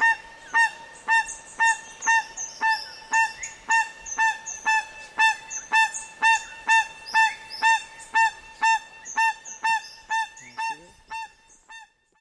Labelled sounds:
Crested Guan (Penelope purpurascens)
- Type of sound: alarm call